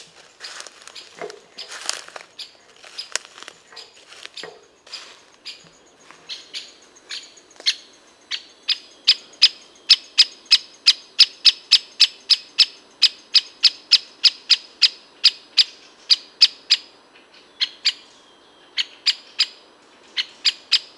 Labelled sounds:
Great Spotted Woodpecker (Dendrocopos major)
- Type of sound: alarm call